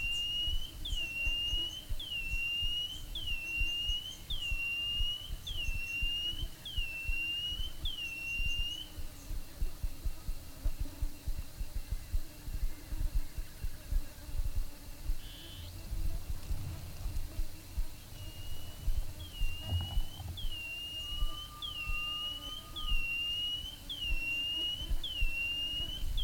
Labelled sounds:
Banded Antbird (Dichrozona cincta)